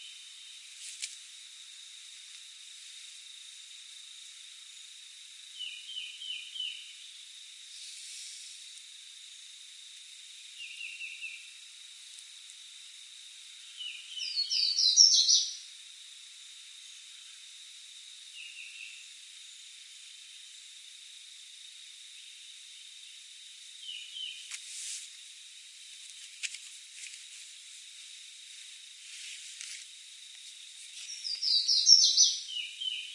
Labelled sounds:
Swainson's Warbler (Limnothlypis swainsonii)
- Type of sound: song